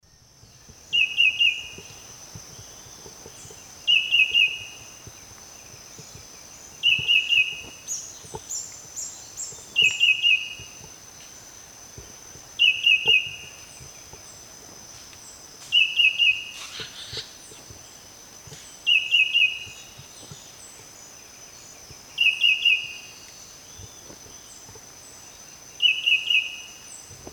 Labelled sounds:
Green Shrike-Vireo (Vireolanius pulchellus)
- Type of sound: song
- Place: Pipeline Road, Panama
- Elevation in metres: 70
- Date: 2012-02-22